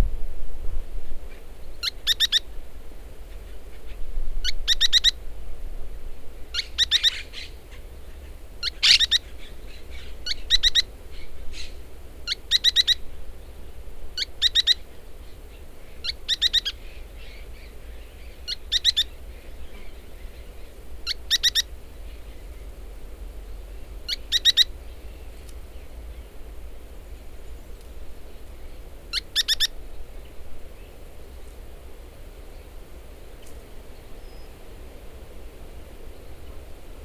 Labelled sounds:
Spix's Spinetail (Synallaxis spixi)
- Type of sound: call